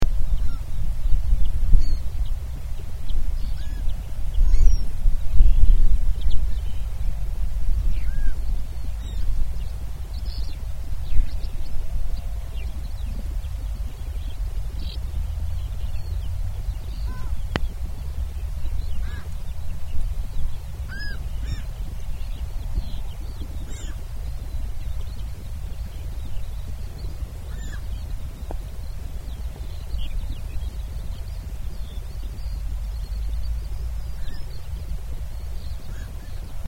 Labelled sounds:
Common Gull (Larus canus)
- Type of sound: flight call
- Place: Cuckmere Valley south of A259, United Kingdom
- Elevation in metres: 3
- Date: 2012-02-07 11:00
- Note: quite variable call notes of several different birds